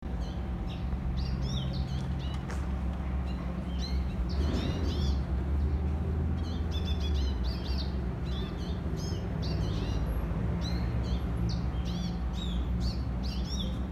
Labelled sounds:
Yellow-bellied Siskin (Spinus xanthogastrus)
- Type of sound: call
- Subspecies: stejnegeri
- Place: Nuestra Senora De La Paz (near La Paz), Murillo, Departamento de La Paz, Bolivia
- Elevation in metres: 3600
- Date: 2020-03-14 18:33